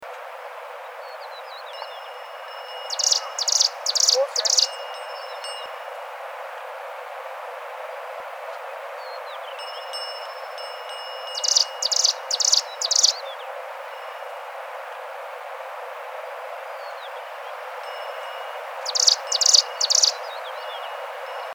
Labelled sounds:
Himalayan Prinia (Prinia crinigera)
- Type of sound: song
- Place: Tiger Leaping Gorge, midway, Yunnan, China
- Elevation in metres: 1900
- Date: 2012-06-12 11:20